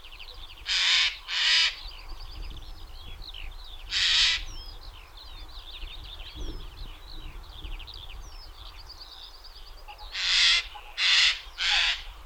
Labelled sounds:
Eurasian Jay (Garrulus glandarius)
- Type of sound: call